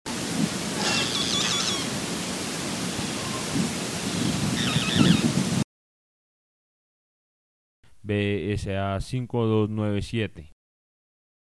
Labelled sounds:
Boat-billed Flycatcher (Megarynchus pitangua)
- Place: PNN Tayrona, sectores Cañaveral y Arrecifes, Colombia
- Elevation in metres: 155
- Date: 1996-01-09